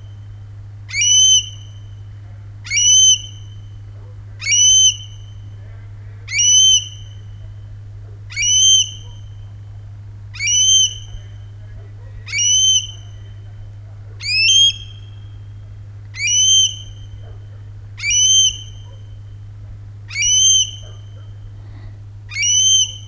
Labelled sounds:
Eurasian Stone-curlew (Burhinus oedicnemus)
- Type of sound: call